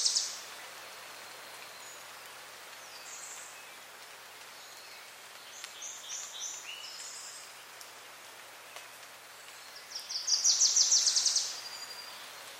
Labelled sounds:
Wilson's Warbler (Cardellina pusilla)
- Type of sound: song